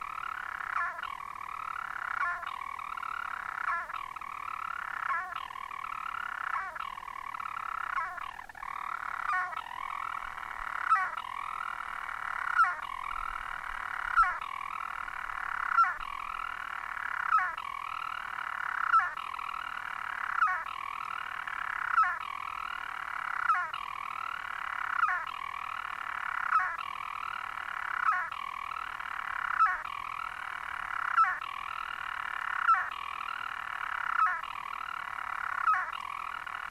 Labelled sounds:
European Storm Petrel (Hydrobates pelagicus)
- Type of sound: song